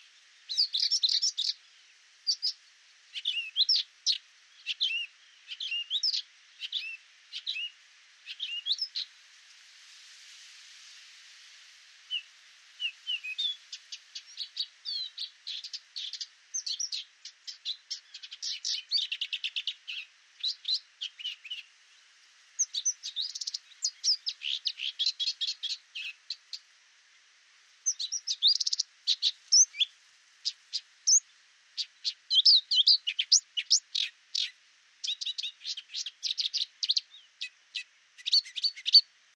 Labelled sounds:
Manchurian Reed Warbler (Acrocephalus tangorum)
- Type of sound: song